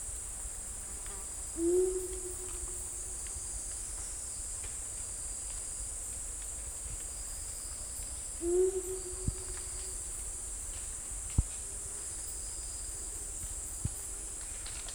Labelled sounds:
Ivory-billed Coucal (Centropus menbeki)
- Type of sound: song